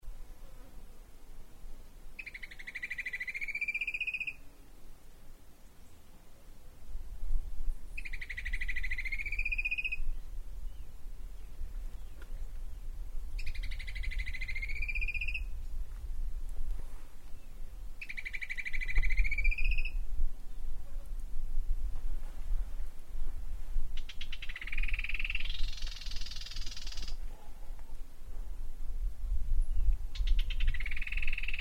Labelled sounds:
Trilling Gnatwren (Ramphocaenus melanurus)
- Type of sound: Song
- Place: DMI Agualinda, Apia, Risaralda, Colombia
- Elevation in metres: 2000
- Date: 2011-11-07 11:55